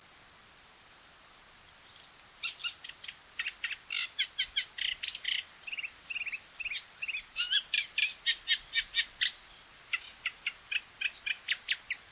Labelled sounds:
Eurasian Reed Warbler (Acrocephalus scirpaceus)
- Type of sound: song
- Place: Journet, Vienne, Nouvelle-Aquitaine, France
- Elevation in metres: 120
- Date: 2017-07-03 15:30
- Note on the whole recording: In a reedbed surrounding a small lake